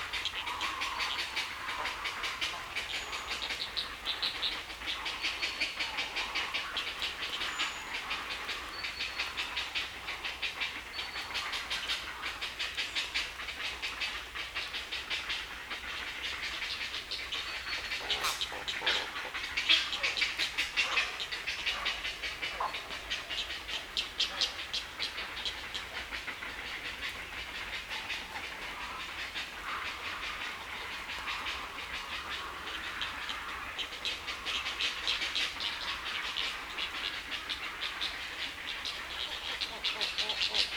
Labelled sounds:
Grey Heron (Ardea cinerea)